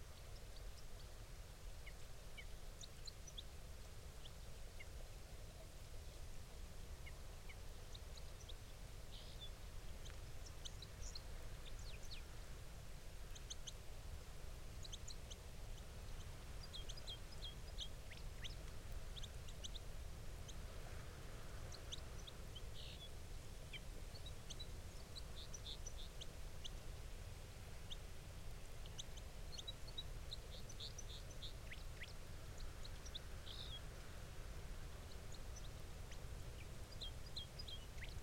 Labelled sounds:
Red Crossbill (Loxia curvirostra)